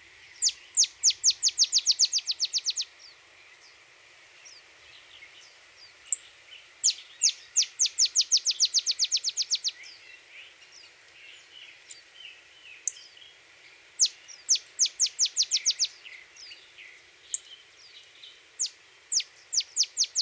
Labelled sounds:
Olive Sparrow (Arremonops rufivirgatus)